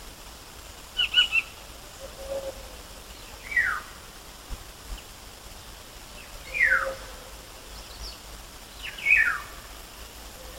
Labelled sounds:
Eurasian Golden Oriole (Oriolus oriolus)